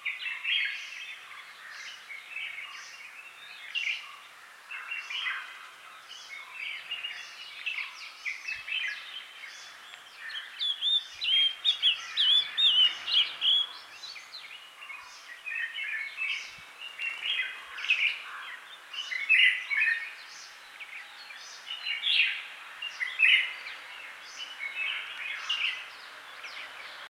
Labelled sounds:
Nilgiri Flycatcher (Eumyias albicaudatus)
- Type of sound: song